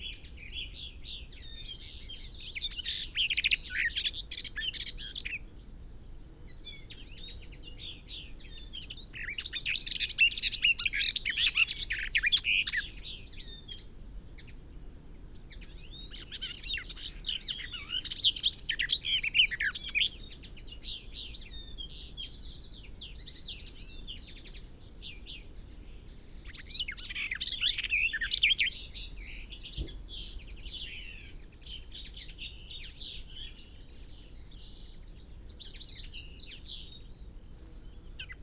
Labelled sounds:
Garden Warbler (Sylvia borin)
- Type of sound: song
- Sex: male
- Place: Ryedale District (near Weaverthorpe), North Yorkshire, England, United Kingdom
- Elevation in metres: 110
- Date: 2012-05-11 06:08
- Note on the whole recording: Garden warbler song soundscape ... not filtered ... parabolic ... windy